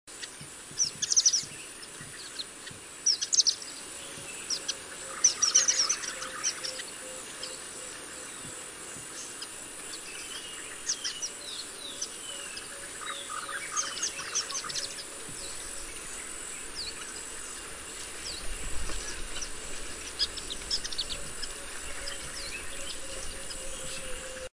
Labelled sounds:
Orange-cheeked Waxbill (Estrilda melpoda)
- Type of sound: flock chattering
- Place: feeder road to Sushen Forest, Ghana
- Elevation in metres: 135
- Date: 2016-01-15 09:03
- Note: Flock calls while feeding